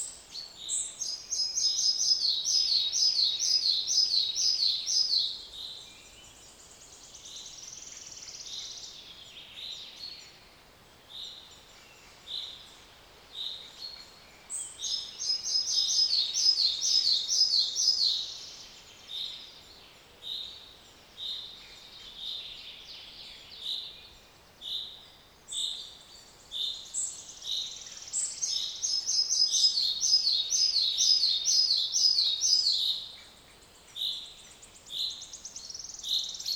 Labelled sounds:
Red-breasted Flycatcher (Ficedula parva)
- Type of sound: song